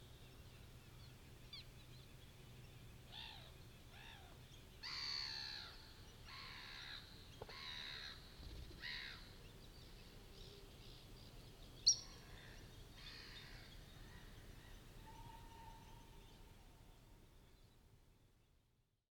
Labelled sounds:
Green Sandpiper (Tringa ochropus)